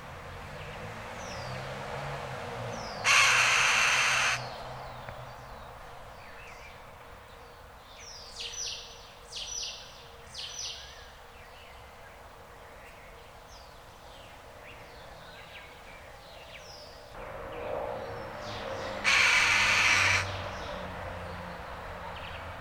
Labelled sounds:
Harris's Hawk (Parabuteo unicinctus)
- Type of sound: alarm call